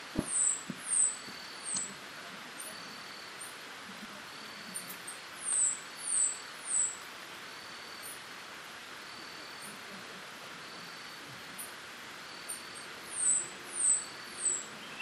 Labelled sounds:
Pectoral Sparrow (Arremon taciturnus)
- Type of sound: call, song
- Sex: male
- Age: adult
- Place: Cristianópolis, Fazenda Marco Polo - Goiás, Brazil
- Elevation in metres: 800
- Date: 2022-07-09 11:07